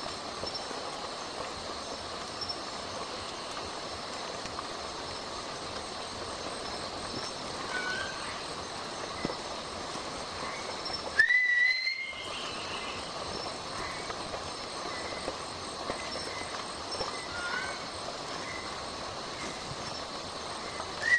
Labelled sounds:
Solomons Frogmouth (Rigidipenna inexpectata)